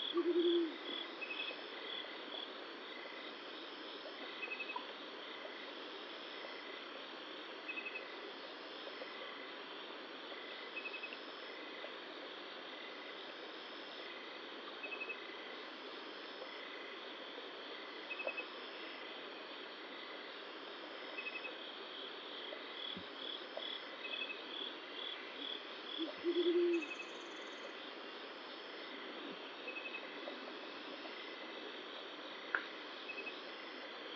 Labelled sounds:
Brown Wood Owl (Strix leptogrammica)
- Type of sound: song